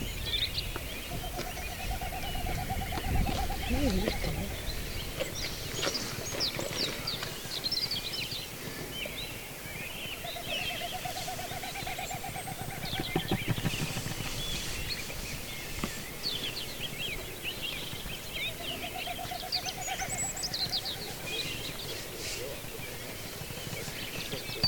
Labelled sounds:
Wilson's Snipe (Gallinago delicata)